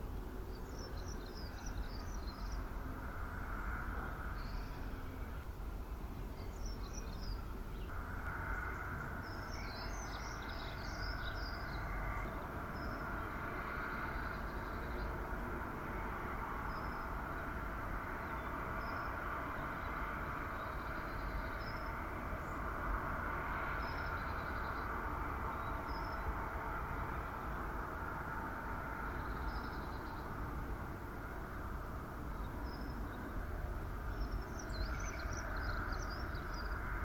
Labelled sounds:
Dunnock (Prunella modularis)
- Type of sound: song
- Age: adult
- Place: Region Hannover (near Uetze), Niedersachsen, Germany
- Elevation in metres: 60
- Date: 2021-02-22 07:00